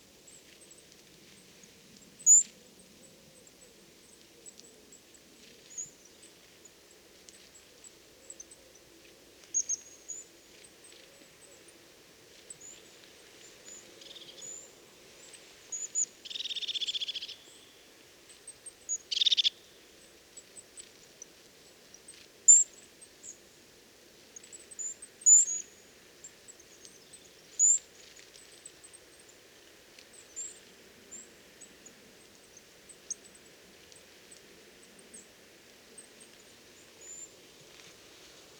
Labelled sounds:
European Crested Tit (Lophophanes cristatus)